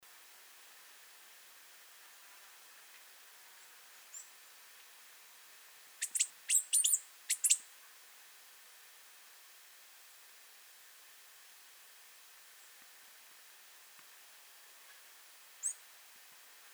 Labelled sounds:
Lacrimose Mountain Tanager (Anisognathus lacrymosus)
- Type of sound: call
- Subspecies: pallididorsalis
- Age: adult
- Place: Manaure, Cesar, Colombia
- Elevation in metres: 2900
- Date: 2022-11-11 09:15
- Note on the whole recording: "Perija Mountain Tanager"